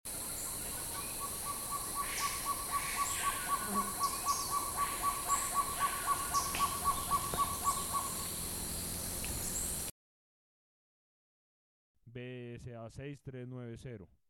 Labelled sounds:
Black-tailed Trogon (Trogon melanurus)
- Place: PNN Chiribiquete, cunaré- Amú, Colombia
- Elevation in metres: 350
- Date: 2001-01-02